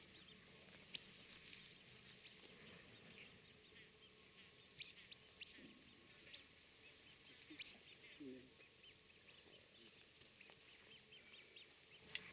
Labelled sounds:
Western Yellow Wagtail (Motacilla flava)
- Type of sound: flight call
- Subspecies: leucocephala
- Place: Altanteel, Zereg, Khovd, Mongolia
- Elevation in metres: 1100
- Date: 2022-09-02 09:30